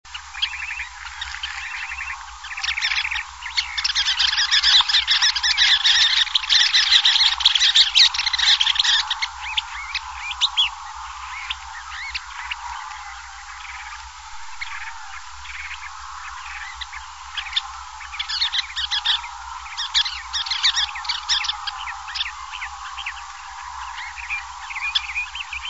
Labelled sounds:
Western Kingbird (Tyrannus verticalis)
- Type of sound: call, song
- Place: Willow Tank, Cochise County, Arizona, United States
- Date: 2004-05-05